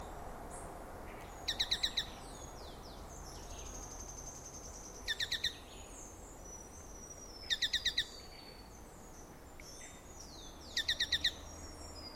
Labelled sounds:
Mouse-colored Tapaculo (Scytalopus speluncae)
- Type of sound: call
- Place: KM85.3, RS-020 highway, near Sao Francisco do Paula, Rio Grande do Sul, Brazil
- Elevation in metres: 900
- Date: 2012-01-18 8:22